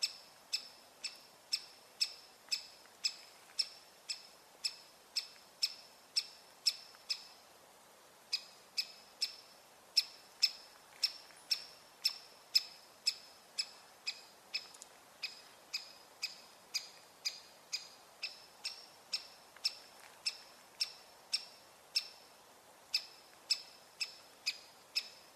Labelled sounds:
Great Spotted Woodpecker (Dendrocopos major)
- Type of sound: call